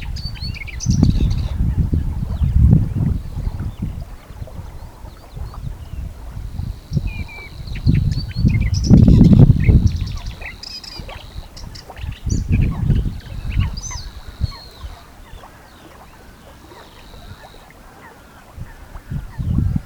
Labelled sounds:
Moustached Warbler (Acrocephalus melanopogon)
- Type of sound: song